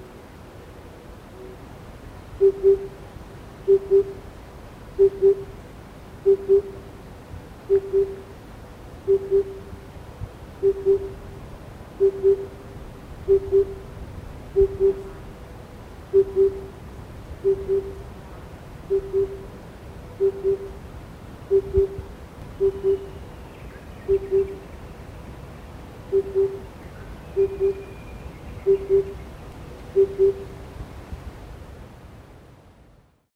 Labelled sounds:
Oriental Cuckoo (Cuculus optatus)
- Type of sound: song